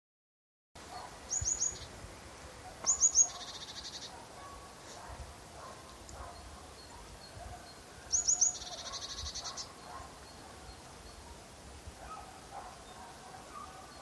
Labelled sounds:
Eurasian Blue Tit (Cyanistes caeruleus)
- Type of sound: alarm call
- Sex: male
- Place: Voždovac (near Beli Potok), Grad Beograd, Vojvodina, Serbia
- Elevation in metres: 180
- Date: 2017-02-15 15:01